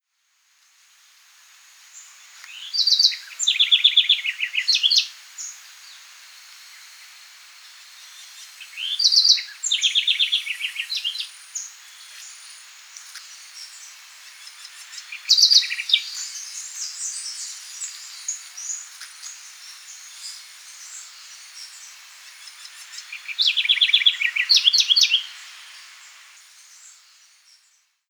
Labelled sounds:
House Wren (Troglodytes aedon)
- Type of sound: song
- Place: RN Canon del Rio Claro, Colombia
- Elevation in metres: 360
- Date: 2022-07-02 11:17